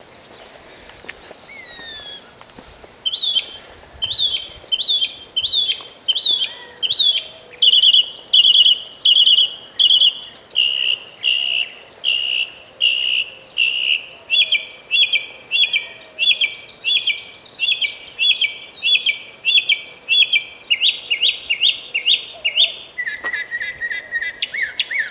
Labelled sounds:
Northern Mockingbird (Mimus polyglottos)
- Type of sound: song
- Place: Finisterra, Pima County, Arizona, United States
- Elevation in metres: 950
- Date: 2023-06-06 07:30